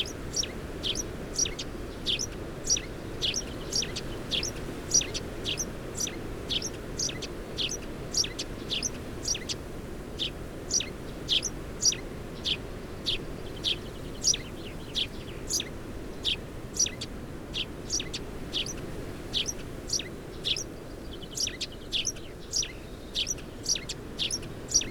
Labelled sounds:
Eurasian Tree Sparrow (Passer montanus)
- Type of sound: song